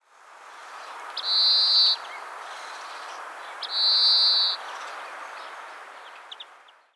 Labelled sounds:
European Greenfinch (Chloris chloris)
- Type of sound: aberrant, flight call, song
- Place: Vartioharju, Helsinki, Uusimaa, Finland
- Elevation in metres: 0
- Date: 2021-04-11 09:15
- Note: A buzzing zong type